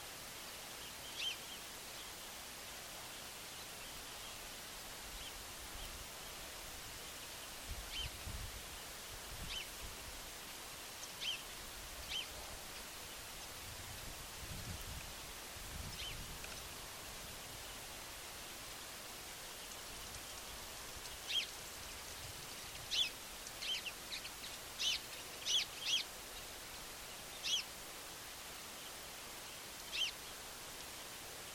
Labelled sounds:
Spanish Sparrow (Passer hispaniolensis)
- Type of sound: call